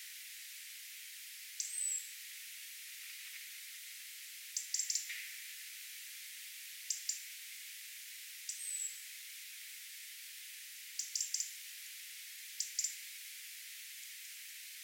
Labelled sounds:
European Robin (Erithacus rubecula)